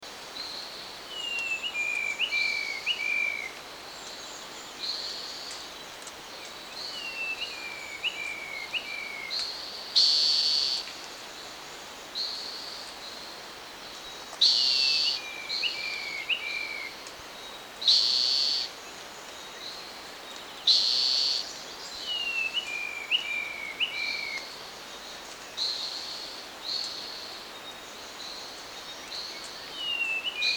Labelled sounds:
Forest Rock Thrush (Monticola sharpei)
- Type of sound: song
- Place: Toamasina Province; Andasibe-Mantadia National Park, Mantadia, Madagascar
- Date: 1993-11-06 05:30
- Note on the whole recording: Previously published on AVoCet as AV10354. Certainty: 100%. ID determined by: seen. GPS: estimate